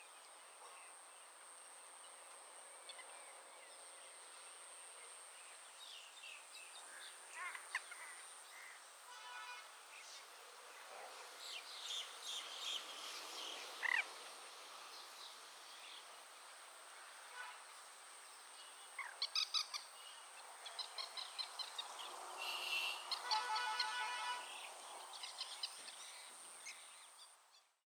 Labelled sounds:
Common Moorhen (Gallinula chloropus)
- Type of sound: call
- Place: Ograbraj (near Hobdipur RV), Andaman and Nicobar Islands, India
- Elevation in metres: 0
- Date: 2022-12-14 14:00